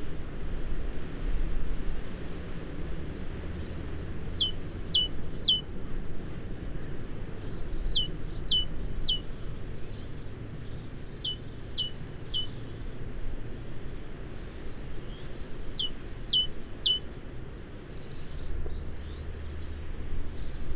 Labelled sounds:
Great Tit (Parus major)
- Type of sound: song